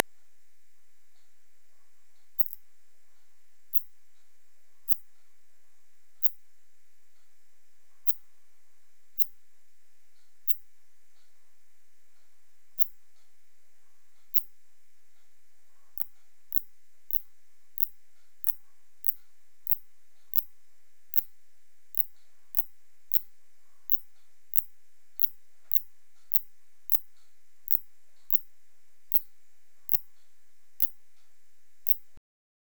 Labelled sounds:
Mediterranean Katydid (Phaneroptera nana)
- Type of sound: ? calling song
- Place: Baden-Württemberg, Heidelberg, 28 vii 2018, coll. Martina Heller, location:, Germany
- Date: 2018-08-01 02:44